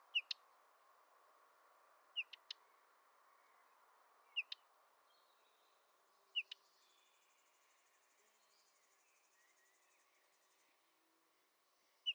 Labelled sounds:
Whinchat (Saxicola rubetra)
- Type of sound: call
- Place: Matsalu National Park, Ridala Parish, Läänemaa, Estonia
- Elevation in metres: 0
- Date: 2020-07-07 21:30